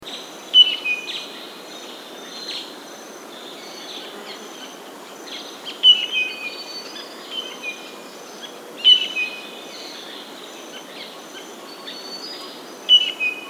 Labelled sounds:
Black Bulbul (Hypsipetes leucocephalus)
- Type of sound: song
- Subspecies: nigrescens
- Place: Mishmi Hills, nr Tawarigaon (1), Arunachal Pradesh, India
- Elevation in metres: 900
- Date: 2013-04-13 11:15
- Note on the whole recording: Singing from the pinnacle of a tall isolated tree. Same individual as on XC157793, XC157794, with another individual singing in the background